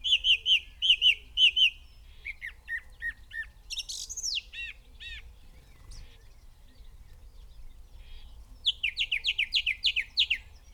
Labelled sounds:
Song Thrush (Turdus philomelos)
- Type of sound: song